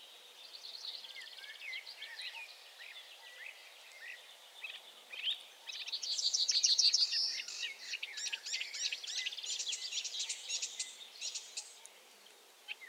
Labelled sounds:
Yellowhammer (Emberiza citrinella)